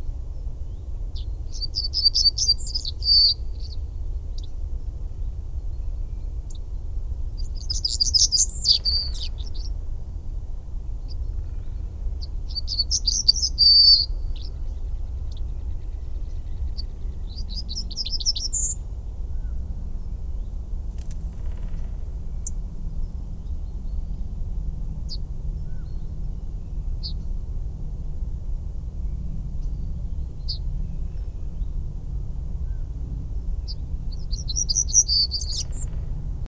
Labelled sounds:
Yellowhammer (Emberiza citrinella)
- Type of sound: Song